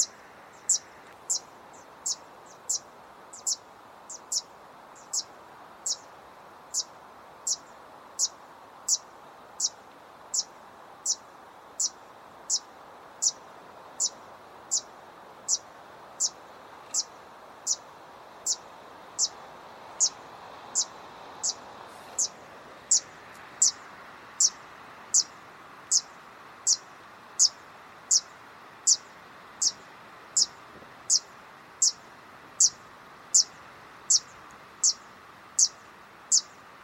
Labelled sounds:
Zitting Cisticola (Cisticola juncidis)
- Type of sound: song